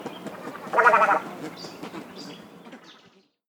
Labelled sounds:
Little Egret (Egretta garzetta)
- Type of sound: call
- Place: S´Albufera, Mallorca, Spain
- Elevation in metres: 0
- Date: 2018-04-08 09:15